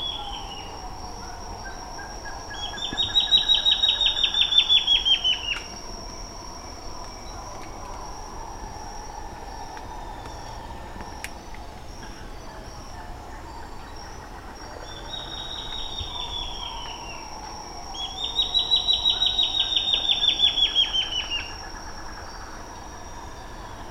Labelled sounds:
Black-faced Antbird (Myrmoborus myotherinus)
- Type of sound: song